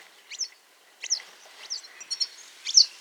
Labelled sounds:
Western Yellow Wagtail (Motacilla flava)
- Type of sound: call, flight call
- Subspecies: flava
- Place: Rogliano, Haute-Corse, Corse, France
- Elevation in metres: 0
- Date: 2019-04-12 07:00